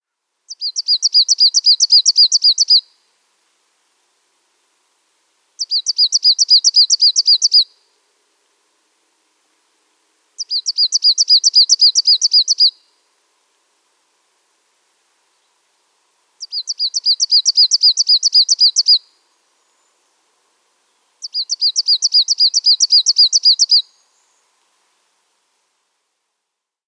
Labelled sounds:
Coal Tit (Periparus ater)
- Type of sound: song
- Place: Levanger, Nord-Trøndelag, Norway
- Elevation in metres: 170
- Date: 2017-04-29 14:00